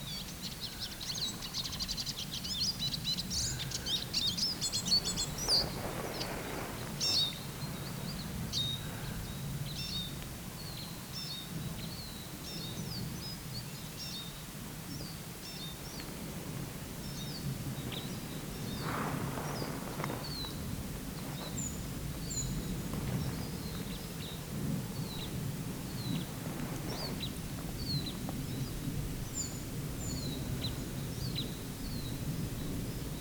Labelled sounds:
Eurasian Siskin (Spinus spinus)